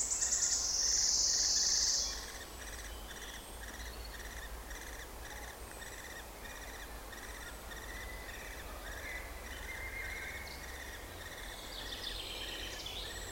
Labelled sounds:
Wood Warbler (Phylloscopus sibilatrix)
- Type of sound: song